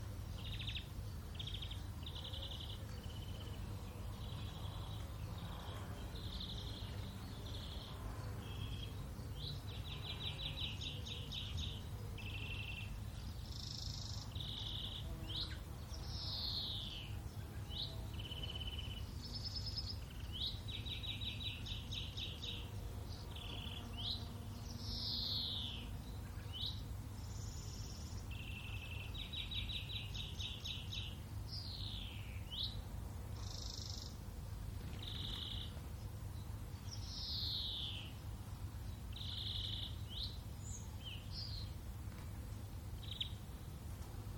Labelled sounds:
European Greenfinch (Chloris chloris)
- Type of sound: call, song
- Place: Region Hannover (near Uetze), Niedersachsen, Germany
- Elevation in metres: 60
- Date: 2021-06-17 05:36